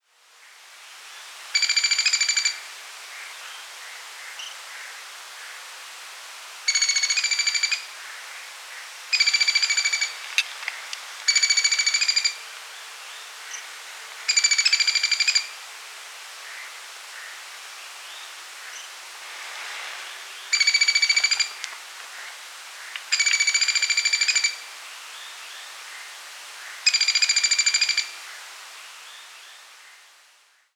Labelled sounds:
Rufous-bellied Woodpecker (Dendrocopos hyperythrus)
- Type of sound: call
- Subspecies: hyperythrus
- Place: Mount Victoria, Myanmar
- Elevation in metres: 2450
- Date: 2019-11-21 17:38